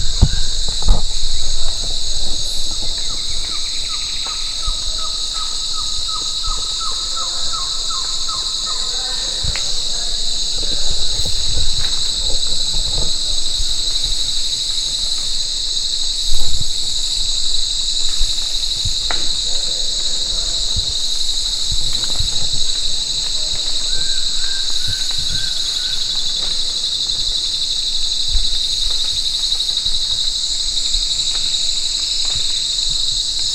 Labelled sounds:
Green-backed Trogon (Trogon viridis)
- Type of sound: song
- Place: Amazonas, La Pedrera, Resguardo Indígena de Camaritagua, Colombia
- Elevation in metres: 110
- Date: 2017-05-07 10:00
- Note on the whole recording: Gracias Diego Calderón por la identificación